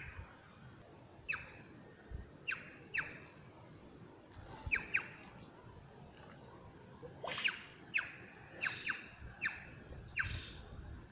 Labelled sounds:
Black-chested Jay (Cyanocorax affinis)
- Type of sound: song